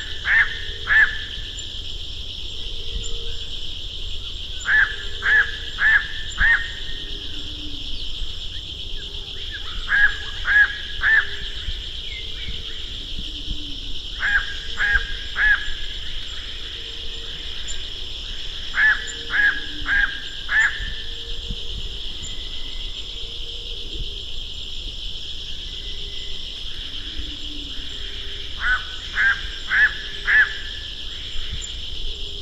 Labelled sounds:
Andaman Crake (Rallina canningi)
- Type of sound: call